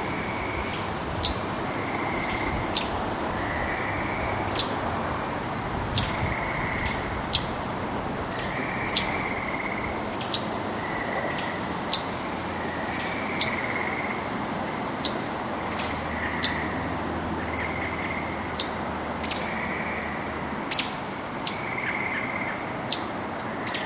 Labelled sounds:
Scarlet Tanager (Piranga olivacea)
- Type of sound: call